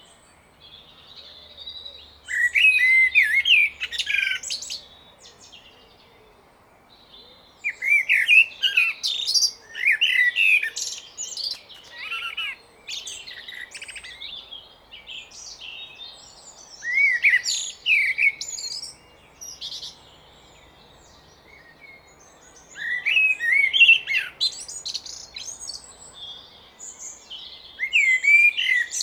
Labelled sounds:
Common Blackbird (Turdus merula)
- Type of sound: imitation, song
- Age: adult
- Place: Royal Victoria Park, Bath, Bath and North East Somerset, England, United Kingdom
- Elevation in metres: 50
- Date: 2019-04-22 05:08
- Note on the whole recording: Recorded on a clear morning in an urban park. EQ adjusted below 2000 Hz using Audacity to reduce road noise. I think the bird stopped singing just one verse after I stopped recording. There is plenty of mimicry here, but I find it's only noticeable if you start playing back the track in certain places. Most of the mimicking seems to take place in the quieter endings to each verse. Have a listen to the links below. If you can hear any more, or think I've made any mistakes then please press "discuss" to leave a comment. Imitations: Swift (0:29.25 2:19.1 and 6:18.9), Swallow (0:30.0 2:19.9 4:48.3 6:19.65 6:40.5 and 8:17.6), Green Woodpecker (0:46.6 2:08.2 3:19.0 5:34.5 and 6:45.3), Green Woodpecker (3:37.3 and 7:28.0), Tawny Owl call (0:52.5 4:47.1 6:13.8 6:39.3 and 8:16.3), Tawny Owl begging call (6:52.4), Magpie (?) (1:03.8 and 3:56.8), Magpie (?) (2:31.8 and 7:01.7), Magpie (?) (3:24.2 5:13.4 and 6:21.0), Coal Tit (3:08.0 5:29.9 and 7:15.4), Robin (0:47.0 3:19.35 and 6:45.7), House alarm (?) (3:42.55 5:40.0 and 7:20.7), Squeeky toy (?) (4:26.7 and 7:32.2). Reference recording for Swallow: XC343873 You may find the time references do not accurately point to the actual referred times, as discussed in Forum topic 25398